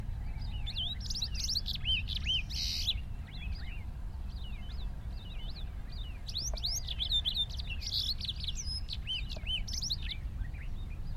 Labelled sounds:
Brimstone Canary (Crithagra sulphurata)
- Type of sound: song
- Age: adult
- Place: Wild Fig Farm, Wild Fig Country Estate, South Africa
- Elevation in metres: 900
- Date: 2018-12-28 10:00